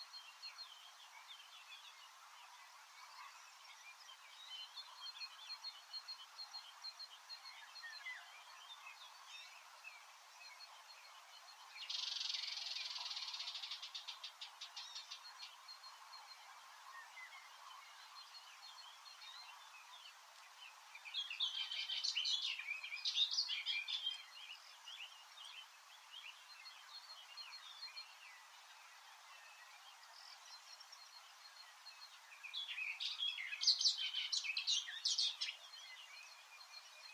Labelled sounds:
Barred Warbler (Curruca nisoria)